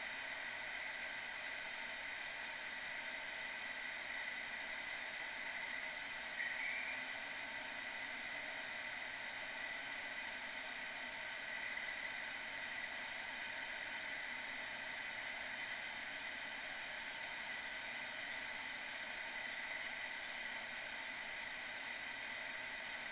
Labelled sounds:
American Barn Owl (Tyto furcata)